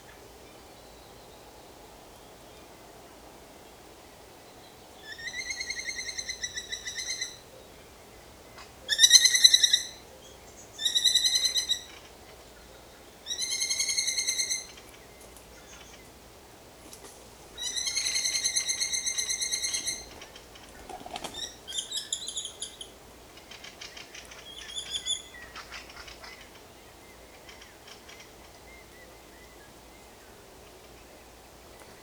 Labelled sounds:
Merlin (Falco columbarius)
- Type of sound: alarm call, call, flight call
- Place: Straumsbukta, Norway
- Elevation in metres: 20
- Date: 2023-07-04 05:00